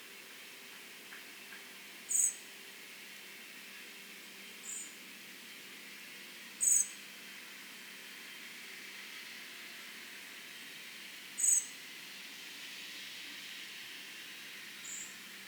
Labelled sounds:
Common Blackbird (Turdus merula)